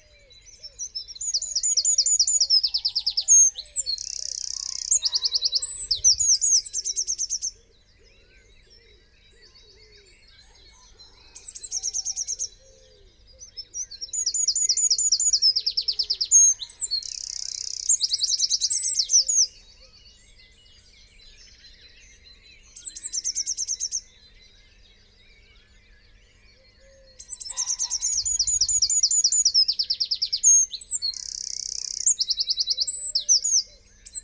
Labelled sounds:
Eurasian Wren (Troglodytes troglodytes)
- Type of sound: song